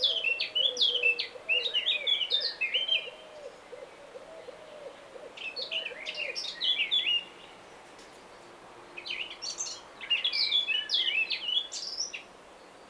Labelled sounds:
Eurasian Blackcap (Sylvia atricapilla)
- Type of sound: song